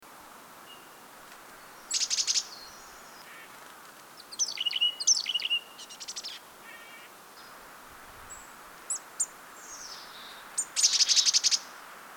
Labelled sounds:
Mountain Chickadee (Poecile gambeli)
- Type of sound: song
- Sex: male
- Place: Yosemite NP--Glacier Point Four Mile Trail, Mariposa County, California, United States
- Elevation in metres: 2200
- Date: 2015-05-19 11:45